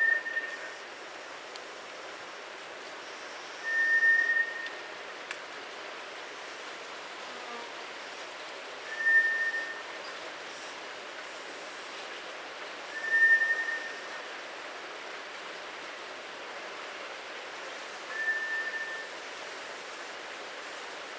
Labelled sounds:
Cinereous Tinamou (Crypturellus cinereus)
- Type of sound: song